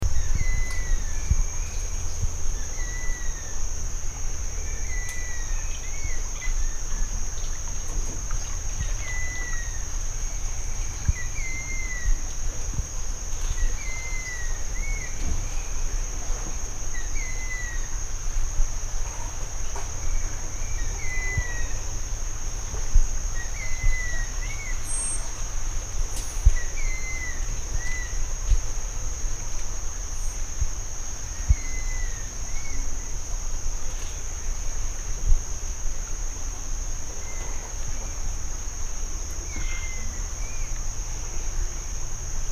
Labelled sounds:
Cinnamon Attila (Attila cinnamomeus)
- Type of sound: call
- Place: Rio Juinão, Fontanilhas, Juína, Mato Grosso, Brazil
- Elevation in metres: 260
- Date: 2012-01-16 09:00